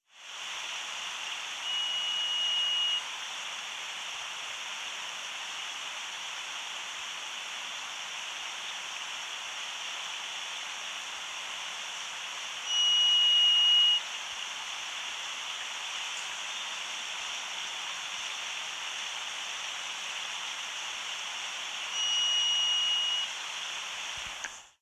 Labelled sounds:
White-eared Solitaire (Entomodestes leucotis)